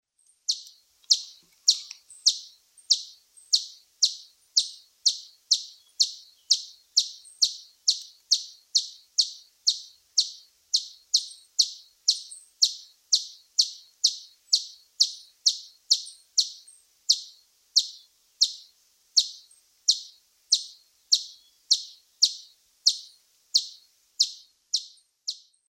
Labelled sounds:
Fawn-breasted Brilliant (Heliodoxa rubinoides)
- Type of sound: song
- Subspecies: cervinigularis
- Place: Napo: 'Cabañas San Isidro', 1-2 km SW Cosanga, Ecuador
- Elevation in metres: 2000